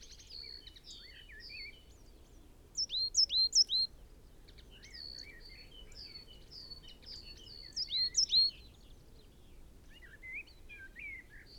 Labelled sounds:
Coal Tit (Periparus ater)